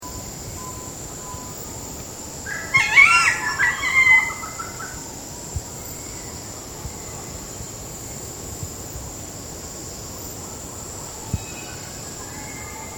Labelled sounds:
Biak Scrubfowl (Megapodius geelvinkianus)
- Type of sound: song
- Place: Sansundi, Biak, Papua, Indonesia
- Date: 1997-01-16 11:42